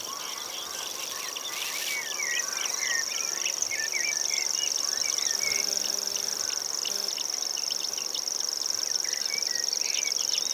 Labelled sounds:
Common Grasshopper Warbler (Locustella naevia)
- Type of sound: song